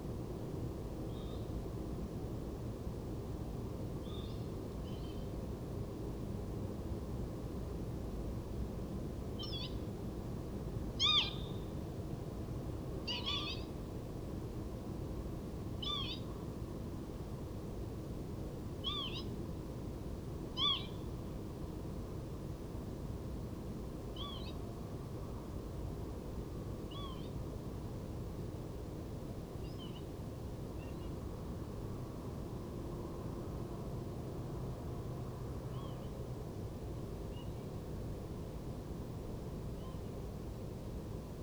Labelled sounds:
Northern Lapwing (Vanellus vanellus)
- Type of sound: flight call, nocturnal flight call
- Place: Arrondissement de Caen (near Feuguerolles-Bully), Calvados, Normandie, France
- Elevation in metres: 60
- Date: 2022-12-01 00:47